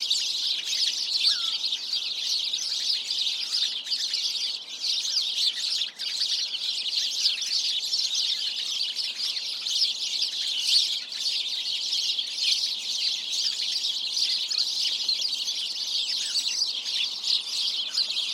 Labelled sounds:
House Sparrow (Passer domesticus)
- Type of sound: call, song
- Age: adult
- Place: Newcastle upon Tyne, Tyne and Wear, England, United Kingdom
- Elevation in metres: 90
- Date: 2019-01-05 13:30
- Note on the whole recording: flock 30; urban garden, unprocessed